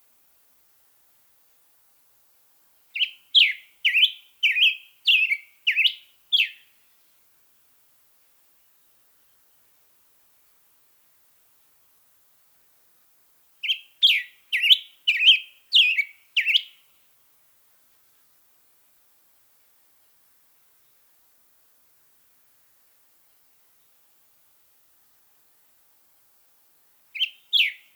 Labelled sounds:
Hepatic Tanager (Piranga hepatica)